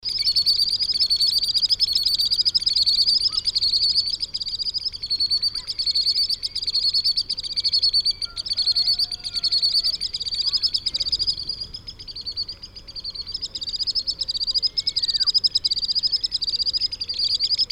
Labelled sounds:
Common Sandpiper (Actitis hypoleucos)
- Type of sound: call, flight call, song
- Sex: female, male
- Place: Dervaig, Argyll and Bute, Scotland, United Kingdom
- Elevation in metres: 0
- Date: 2008-04-21 06:32
- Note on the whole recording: Common sandpiper soundscape ... pair chasing around a lochan ... parabolic